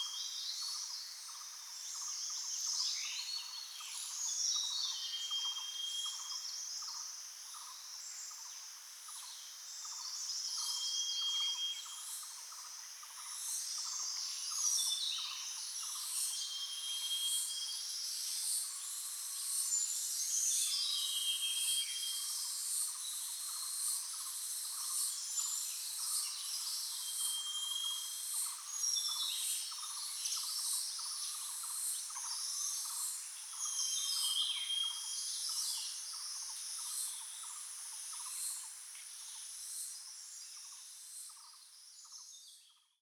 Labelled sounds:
Green Cochoa (Cochoa viridis)
- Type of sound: song